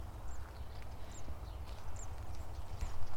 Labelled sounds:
Zitting Cisticola (Cisticola juncidis)
- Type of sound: song
- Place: Baix Camp (near Cambrils), Tarragona, Catalunya, Spain
- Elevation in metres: 0
- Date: 2020-06-01 10:00